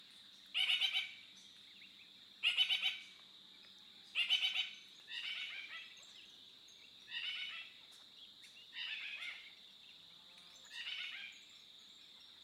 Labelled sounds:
Norfolk Parakeet (Cyanoramphus cookii)
- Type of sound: call
- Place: Norfolk Island National Park, Australia
- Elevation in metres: 120
- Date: 2012-09-07 09:00
- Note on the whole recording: Group of birds feeding on small fruit in an unidentified tree